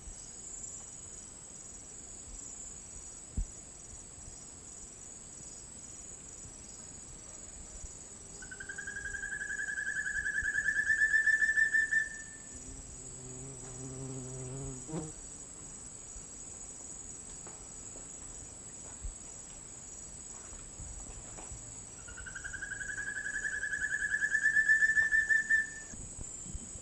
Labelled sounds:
Black-headed Antthrush (Formicarius nigricapillus)
- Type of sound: song